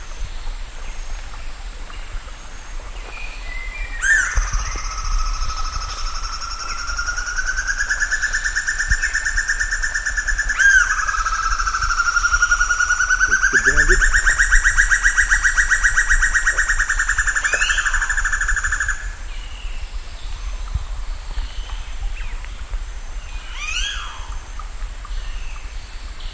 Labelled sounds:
Banded Broadbill (Eurylaimus javanicus)
- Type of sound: song
- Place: KM 16-18, Kaengkrachan NP, Thailand
- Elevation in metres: 380
- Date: 2016-07-20 09:00